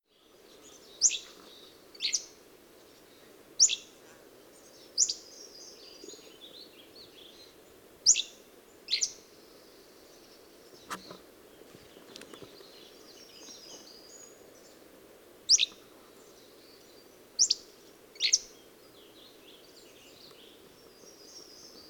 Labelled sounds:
Hammond's Flycatcher (Empidonax hammondii)
- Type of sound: song
- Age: adult
- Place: Tyaughton Lake, British Columbia, Canada
- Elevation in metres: 1000
- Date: 2003-06-15 09:00
- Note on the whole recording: Mono, Sennheiser mic in parabola. Analog recording using cassette tape